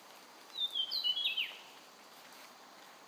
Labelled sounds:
Rufous-breasted Wren (Pheugopedius rutilus)
- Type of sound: song
- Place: Pipeline Road, Panama
- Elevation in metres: 70
- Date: 2014-01-26 10:00